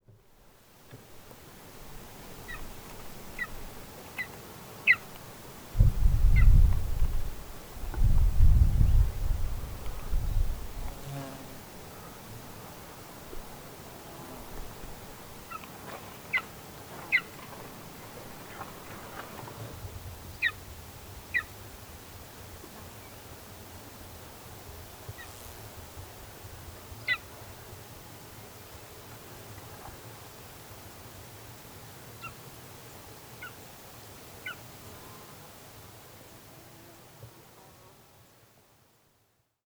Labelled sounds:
Golden Eagle (Aquila chrysaetos)
- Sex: female, male
- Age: adult
- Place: Ascoli Piceno, Provincia di Ascoli Piceno, Marche, Italy
- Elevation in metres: 150
- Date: 2023-05-06 11:30
- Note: A pair passing above my head. Female vocalizing most. Place shown on the map is only approximate, due to safeguard reasons